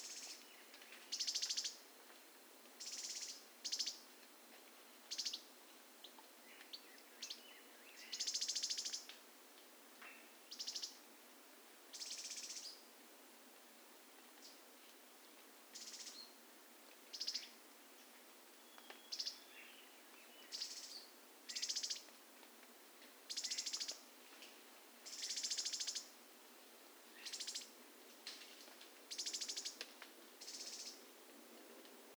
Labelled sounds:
White-bibbed Antbird (Myrmoderus loricatus)
- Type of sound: alarm call